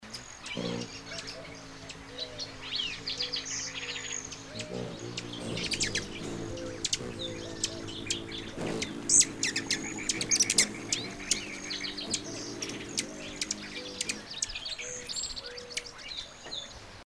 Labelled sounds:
Rufous Hummingbird (Selasphorus rufus)
- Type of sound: call, chase call
- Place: United States Portal, Arizona, United States
- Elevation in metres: 1400
- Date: 2013-04-18 07:19